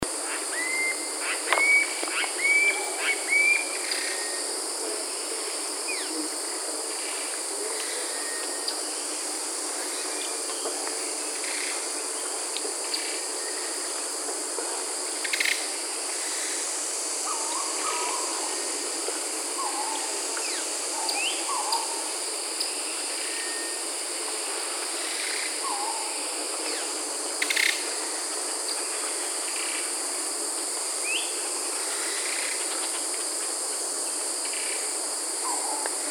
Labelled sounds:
Purplish Jacamar (Galbula chalcothorax)
- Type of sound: call
- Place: Sacha Lodge, Sucumbios, Ecuador
- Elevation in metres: 250
- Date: 2009-02-24 11:15
- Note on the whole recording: Response to whistled imitation from an unseen bird (same as in XC94862) about 18m up in mid-story of humid transitional forest